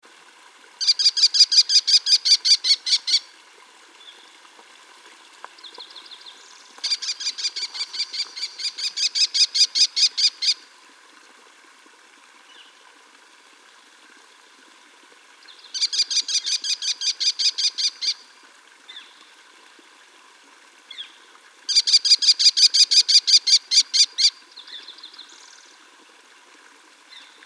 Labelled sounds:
American Kestrel (Falco sparverius)
- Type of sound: call
- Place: Four Mile Draw Rd, Custer State Park, South Dakota, United States
- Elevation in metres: 1400
- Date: 2015-06-26 05:30
- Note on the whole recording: A bird continuously calling from the very top of a dead tree in mixed grass prairie. Recorded in the same area as XC254588, but it's difficult to know for sure whether it's the same bird, since it was recording the following day and there were 3 or more kestrels in the immediate vicinity. Filtered lightly below 1kHz